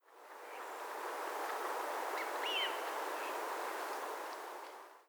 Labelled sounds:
Eurasian Wigeon (Mareca penelope)
- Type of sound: call
- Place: Tychy, Tychy, śląskie, Poland
- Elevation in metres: 260
- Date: 2019-10-19 17:00